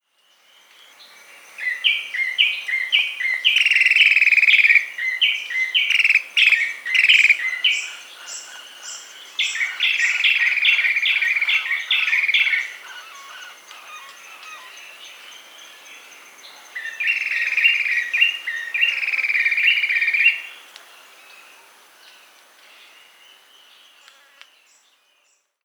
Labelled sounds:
Rufous-tailed Tailorbird (Orthotomus sericeus)
- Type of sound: call, duet, song
- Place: Irawan Eco Park, Puerto Princesa, Palawan, MIMAROPA, Philippines
- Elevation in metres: 50
- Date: 2024-03-19 17:00